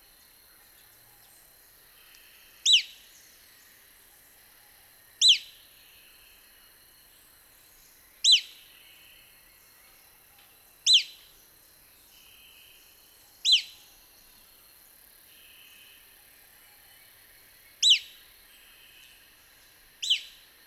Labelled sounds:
Yellow-throated Spadebill (Platyrinchus flavigularis)